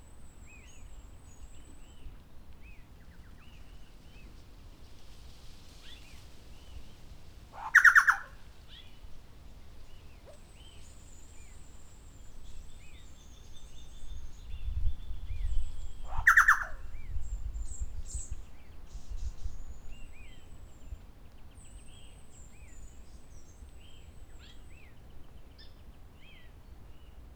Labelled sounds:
Chucao Tapaculo (Scelorchilus rubecula)